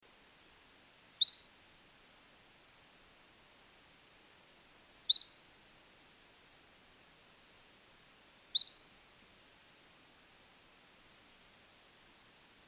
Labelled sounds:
Ochraceous Pewee (Contopus ochraceus)
- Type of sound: song
- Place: Upper Savegre River Valley, San Jose, Costa Rica
- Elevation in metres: 2700
- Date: 2013-03-01 10:00
- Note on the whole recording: natural vocalization; song a bird sitting on the top of a tall oak tree in oak dominated cloudforest